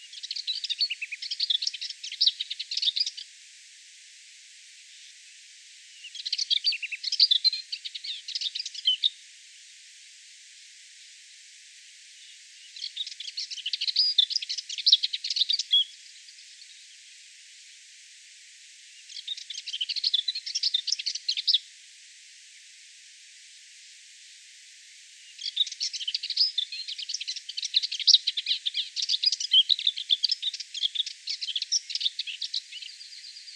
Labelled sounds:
Eastern Subalpine Warbler (Curruca cantillans)
- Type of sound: song